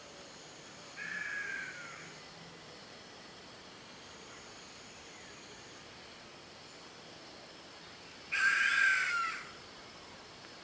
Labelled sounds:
Golden-green Woodpecker (Piculus chrysochloros)
- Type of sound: call
- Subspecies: laemostictus
- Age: adult
- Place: Condomínio Mansões do Araguaia - Nova Crixás, Goiás, Brazil
- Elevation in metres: 240
- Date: 2023-10-13 6:10
- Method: in the hand